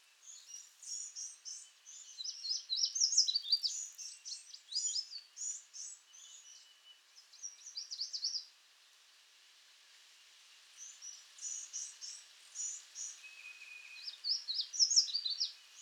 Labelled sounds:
American Yellow Warbler (Setophaga aestiva)
- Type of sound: song